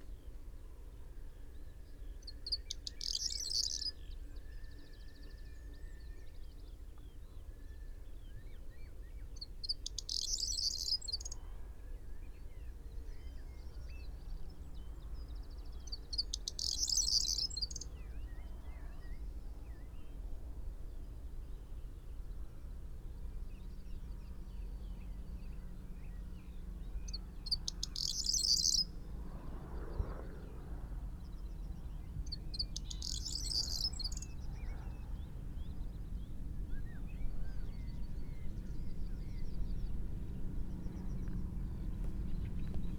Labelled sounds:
Corn Bunting (Emberiza calandra)
- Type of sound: song